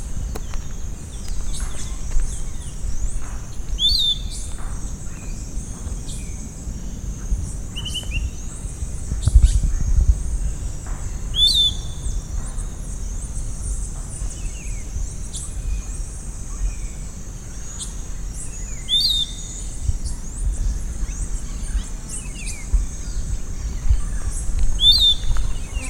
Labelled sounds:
Piratic Flycatcher (Legatus leucophaius)
- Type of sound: call